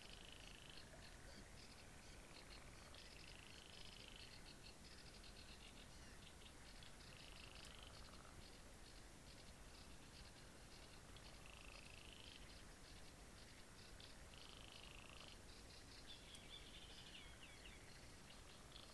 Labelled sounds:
Baillon's Crake (Zapornia pusilla)
- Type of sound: song